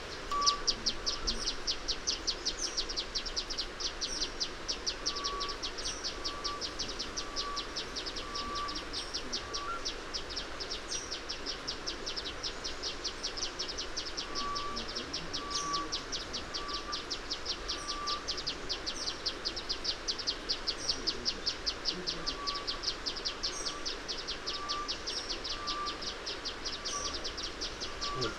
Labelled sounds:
Grey-headed Bushshrike (Malaconotus blanchoti)
- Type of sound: song
- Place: Naro Moru River Lodge, Kieni East, Nyeri County, Kenya
- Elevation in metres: 1900
- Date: 2022-11-19 10:00
- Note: Accompannied by some upset sunbirds. I think it is Eastern double collared sunbird?